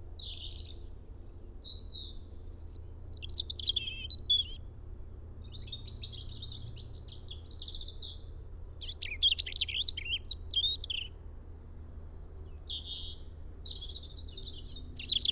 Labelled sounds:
European Robin (Erithacus rubecula)
- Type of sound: song